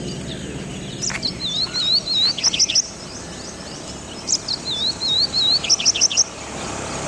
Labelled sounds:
Grey-breasted Prinia (Prinia hodgsonii)
- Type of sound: call
- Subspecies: rufula
- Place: Durgapur, Bardhaman, West Bengal, India
- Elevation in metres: 90
- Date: 2014-06-18 6:08